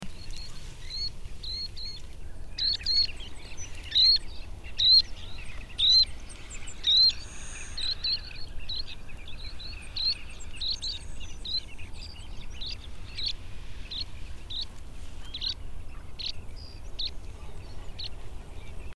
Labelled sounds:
Least Sandpiper (Calidris minutilla)
- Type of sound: call
- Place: Samish Island, Skagit Co., Washington, United States
- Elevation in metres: 10
- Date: 2011-04-22 06:25
- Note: calls from a pair of birds flying over